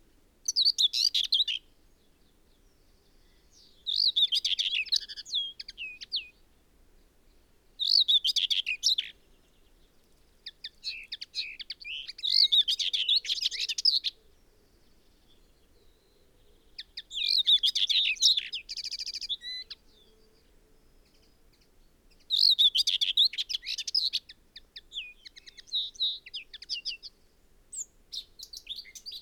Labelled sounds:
Common Whitethroat (Curruca communis)
- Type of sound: song